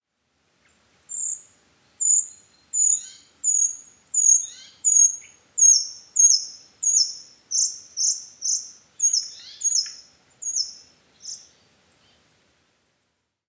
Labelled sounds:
Eurasian Treecreeper (Certhia familiaris)
- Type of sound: call
- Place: Kåddis, Umeå, Västerbottens län, Sweden
- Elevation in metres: 60
- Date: 2022-08-09 16:00